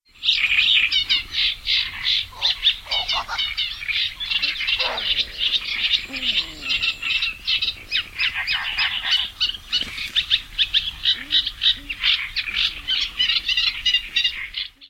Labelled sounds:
Eurasian Reed Warbler (Acrocephalus scirpaceus)
- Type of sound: song
- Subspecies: fuscus
- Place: Sultan Marshes, Kayseri, Turkey
- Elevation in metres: 1100
- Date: 2007-05-24 07:00